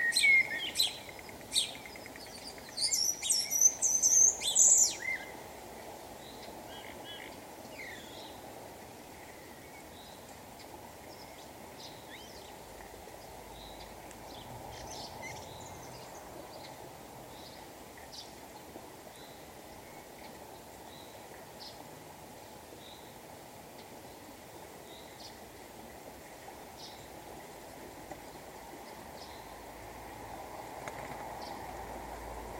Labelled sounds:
Common Starling (Sturnus vulgaris)